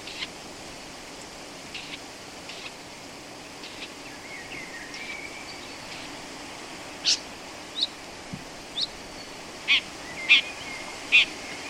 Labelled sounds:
Red-backed Shrike (Lanius collurio)